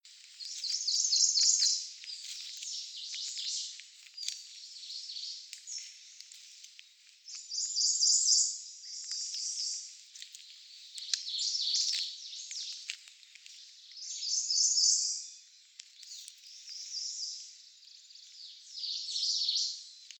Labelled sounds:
Ijima's Leaf Warbler (Phylloscopus ijimae)
- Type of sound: song
- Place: Tairoji Ike, Miyakejima, Tokyo, Japan
- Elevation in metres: 80
- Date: 2017-05-29 07:25
- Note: Very slight sections spliced in between the full songs because of loud noises